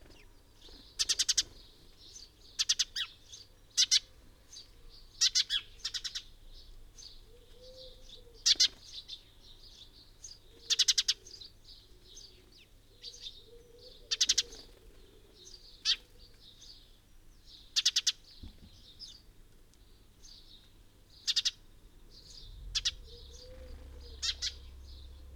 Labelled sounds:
Eurasian Tree Sparrow (Passer montanus)
- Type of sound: call